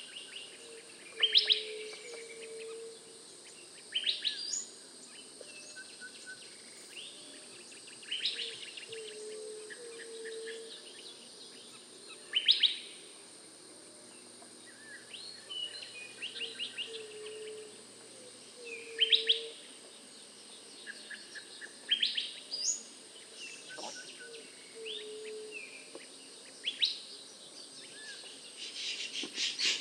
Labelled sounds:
Pacific-slope Flycatcher (Empidonax difficilis)
- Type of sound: call